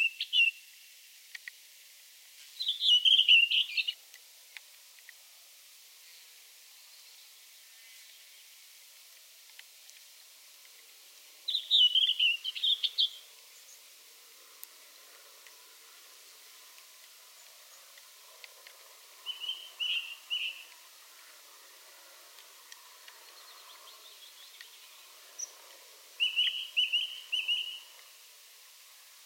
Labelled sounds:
Ring Ouzel (Turdus torquatus)
- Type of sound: song
- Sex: male
- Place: Kvitberg, Tromsø, Norway
- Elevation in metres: 50
- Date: 2012-07-10 08:00
- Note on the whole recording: Filtered High-pass 1800Hz to reduce traffic noise, H4n Telinga Pro-x